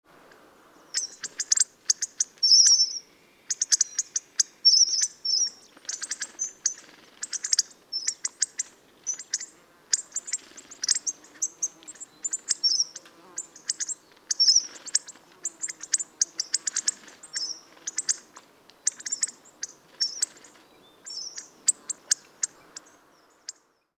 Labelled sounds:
Hawfinch (Coccothraustes coccothraustes)
- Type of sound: call
- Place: Stora Valsjön, Unden, Västergötland, Sweden
- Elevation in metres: 180
- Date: 2014-03-29 15:01